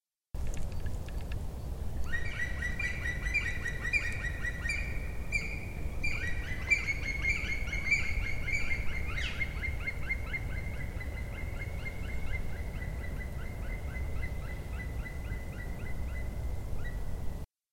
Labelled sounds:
Black Woodpecker (Dryocopus martius)
- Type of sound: call, song
- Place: Tübingen (near Dußlingen), Tübingen, Baden-Württemberg, Germany
- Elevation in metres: 460
- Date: 2015-02-16 15:30
- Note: two birds either in display or territorial dispute